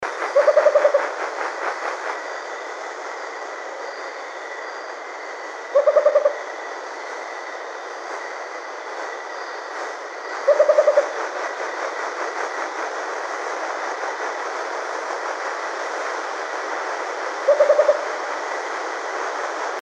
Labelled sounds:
Rufous-capped Motmot (Baryphthengus ruficapillus)
- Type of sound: song
- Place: Monte Pascal, nr Itabela, Bahia, Brazil
- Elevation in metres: 50
- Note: Calling at dawn